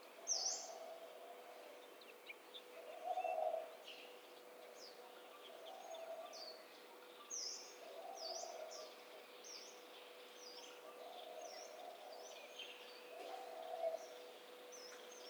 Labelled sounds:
Yellow-browed Warbler (Phylloscopus inornatus)